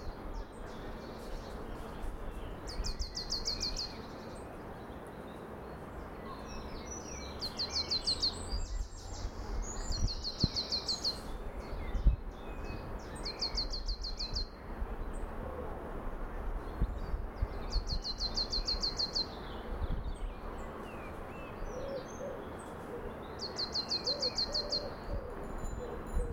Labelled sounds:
Coal Tit (Periparus ater)
- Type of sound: song